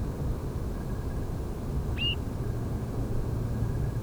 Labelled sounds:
Swainson's Thrush (Catharus ustulatus)
- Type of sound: nocturnal flight call
- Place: Township Of Cavan Monaghan (near Millbrook), Peterborough County, Ontario, Canada
- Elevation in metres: 260
- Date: 2022-09-23 21:00